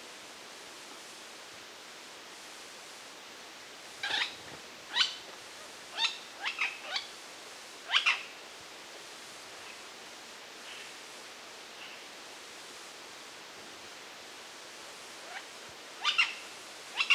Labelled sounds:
Ochre-backed Woodpecker (Celeus ochraceus)